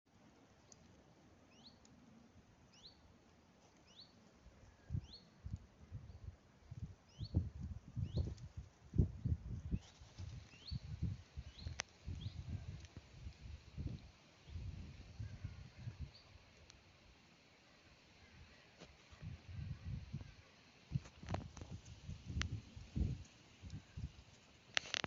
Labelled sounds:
Common Chiffchaff (Phylloscopus collybita)
- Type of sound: call
- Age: adult
- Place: Arrondissement de Chartres (near Saint-Prest), Eure-et-Loir, Centre-Val de Loire, France
- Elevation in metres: 130
- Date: 2022-08-21 18:53
- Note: Plusieurs individus (entre 5 et 10 oiseaux) dans la broussaille communiquant entre eux. Le cri est brève sifflé et la note et ascendante